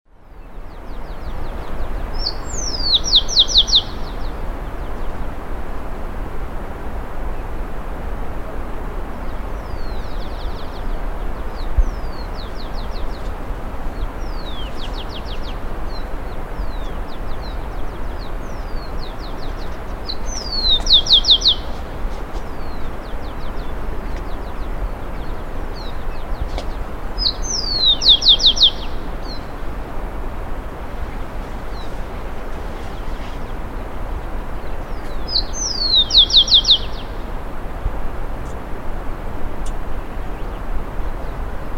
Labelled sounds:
Rufous-collared Sparrow (Zonotrichia capensis)
- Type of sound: song
- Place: Penas Ruins, Abra Malaga Area, Cusco, Peru
- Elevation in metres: 3200
- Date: 2009-04-16 16:55